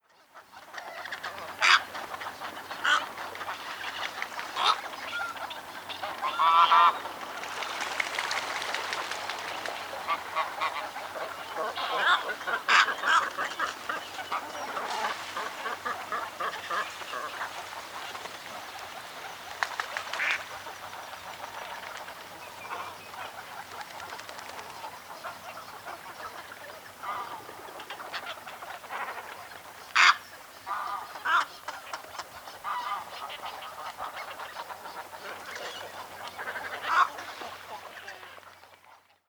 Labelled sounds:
Little Egret (Egretta garzetta)
- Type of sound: call
- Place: Schiermonnikoog, Schiermonnikoog, Friesland, Netherlands
- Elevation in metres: 0
- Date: 2015-10-03 16:00